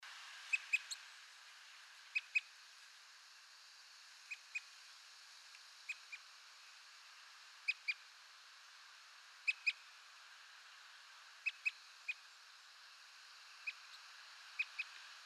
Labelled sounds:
Cassia Crossbill (Loxia sinesciuris)
- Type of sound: call
- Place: Diamondfield Jack Campground, South Hills, Sawtooth National Forest, Cassia County, Idaho, United States
- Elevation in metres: 2100
- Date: 2018-06-14 07:21
- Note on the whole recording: at least two birds feeding on Lodgepole Pine cones